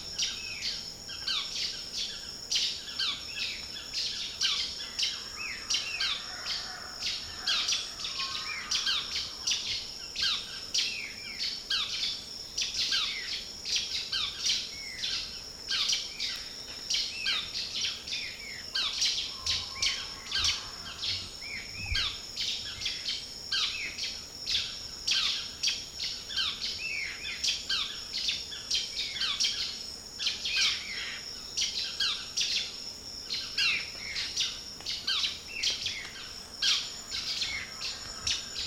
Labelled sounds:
Black-chinned Antbird (Hypocnemoides melanopogon)